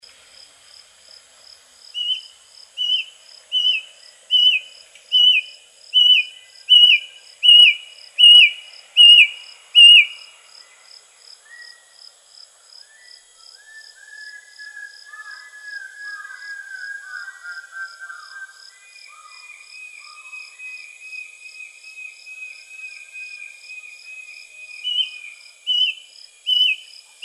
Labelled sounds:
Brush Cuckoo (Cacomantis variolosus)
- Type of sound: song
- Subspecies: oreophilus
- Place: Kiunga Km17 on road to Tabubil, Papua New Guinea
- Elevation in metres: 70
- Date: 2007-06-21 17:02